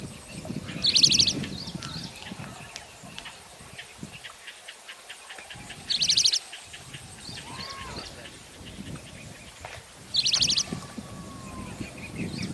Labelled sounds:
White-browed Wagtail (Motacilla maderaspatensis)
- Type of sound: call
- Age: adult
- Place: Wasumbe, Sangli, Maharashtra, India
- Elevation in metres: 700
- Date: 2011-09-10 17:30